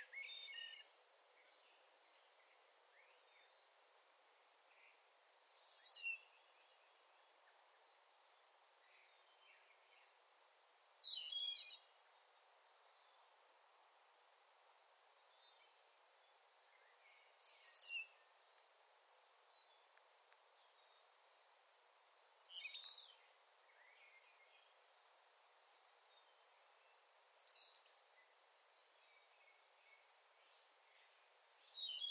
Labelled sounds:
Ruddy-capped Nightingale-Thrush (Catharus frantzii)
- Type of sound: song